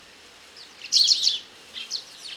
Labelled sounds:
Sudan Golden Sparrow (Passer luteus)
- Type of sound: call
- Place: Arrondissement de Quimper (near Île-de-Sein), Finistère, Bretagne, France
- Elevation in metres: 10
- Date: 2023-10-05 19:30